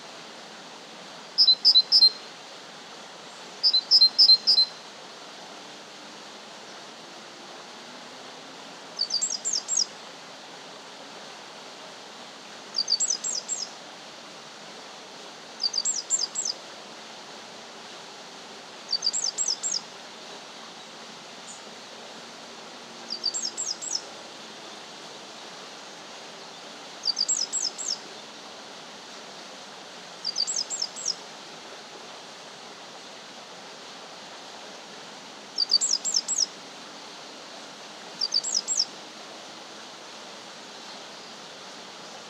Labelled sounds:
Great Tit (Parus major)
- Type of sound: song